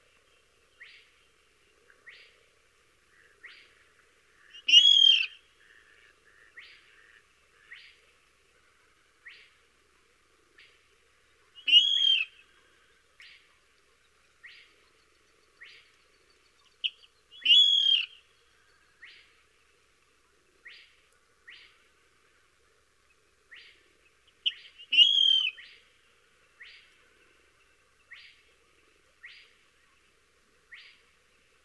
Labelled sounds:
Water Rail (Rallus aquaticus)